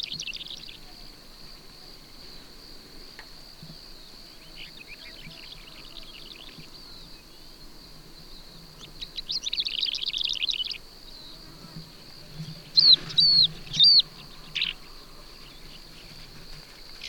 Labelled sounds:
Mediterranean Short-toed Lark (Alaudala rufescens)